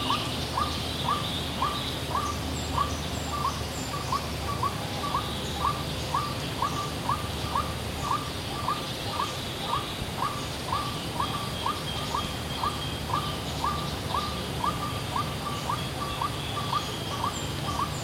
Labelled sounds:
White-breasted Waterhen (Amaurornis phoenicurus)
- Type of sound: call